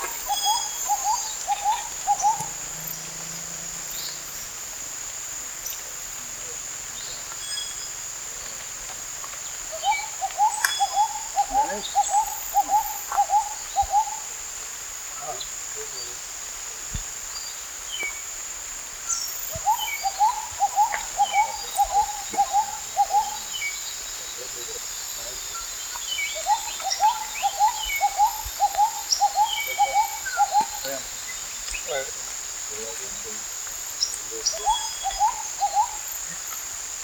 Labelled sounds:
Amboyna Cuckoo-Dove (Macropygia amboinensis)
- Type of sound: song
- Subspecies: kerstingi
- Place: Biak Island, Papua, Indonesia
- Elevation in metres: 30
- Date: 2019-08-19 06:30